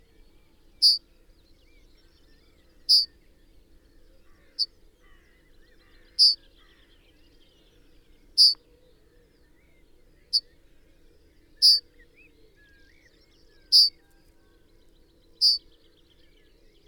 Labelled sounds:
Yellowhammer (Emberiza citrinella)
- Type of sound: call, song
- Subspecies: citrinella
- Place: Ryedale District, (near Helperthorpe), North Yorkshire, England, United Kingdom
- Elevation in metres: 90
- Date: 2019-06-02 05:38